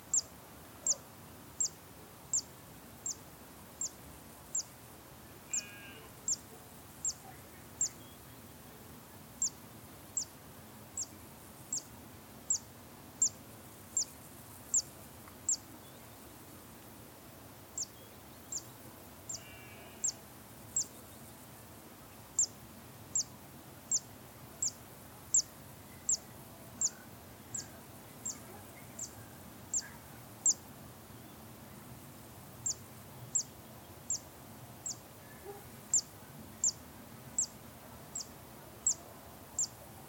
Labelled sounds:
Zitting Cisticola (Cisticola juncidis)
- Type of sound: song
- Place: Kalmthout, Antwerpen, Vlaanderen, Belgium
- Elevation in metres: 20
- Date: 2020-08-10 00:00